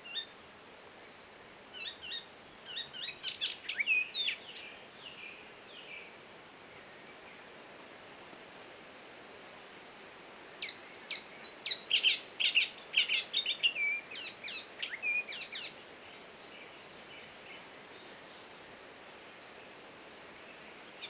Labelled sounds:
Icterine Warbler (Hippolais icterina)
- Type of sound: song